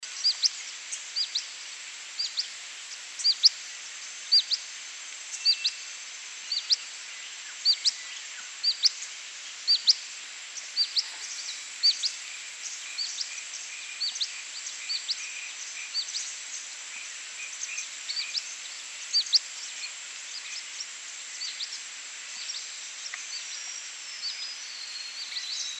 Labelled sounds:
Violet Cuckoo (Chrysococcyx xanthorhynchus)
- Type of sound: flight call
- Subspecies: xanthorhynchus
- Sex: male
- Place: North Siberut, Kepulauan Mentawai, West Sumatra, Indonesia
- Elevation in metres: 50
- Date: 2019-08-24 08:28